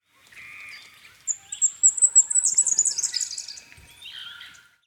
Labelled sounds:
Superb Fairywren (Malurus cyaneus)
- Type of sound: song
- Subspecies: cyanochlamys
- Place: The Pilliga, New South Wales, Australia
- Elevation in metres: 320
- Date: 2020-06-27 08:00